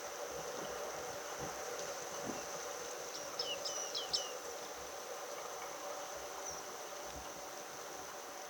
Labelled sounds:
Bearded Reedling (Panurus biarmicus)
- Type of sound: call
- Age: adult
- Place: Tacumshin Lake (East End), County Wexford, Ireland
- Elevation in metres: 0
- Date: 2023-12-29 16:30
- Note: One burst at dusk